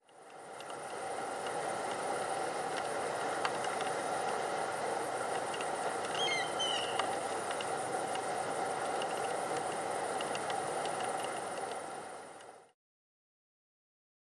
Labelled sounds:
European Golden Plover (Pluvialis apricaria)
- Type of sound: nocturnal flight call
- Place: Landsort, Nynäshamn Municipality, Stockholms län, Sweden
- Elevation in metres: 10
- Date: 2021-09-11 21:00